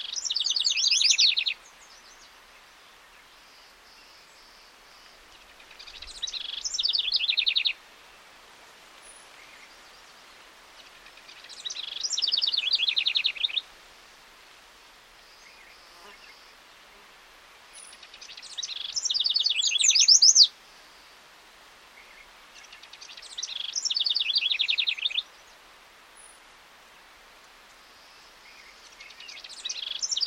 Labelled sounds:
House Wren (Troglodytes aedon)
- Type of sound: song